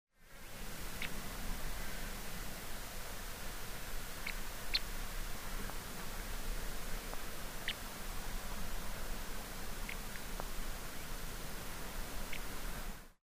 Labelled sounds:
Red-capped Plover (Charadrius ruficapillus)
- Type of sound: call
- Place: Copley dam, South Australia, Australia
- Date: 2023-10-23 15:00